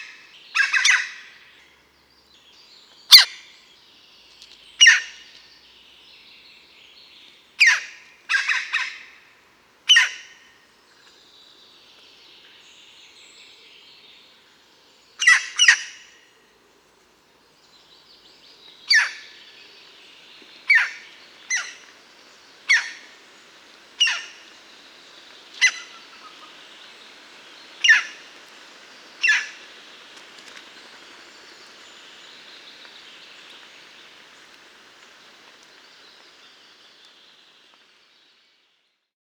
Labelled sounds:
European Green Woodpecker (Picus viridis)
- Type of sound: begging call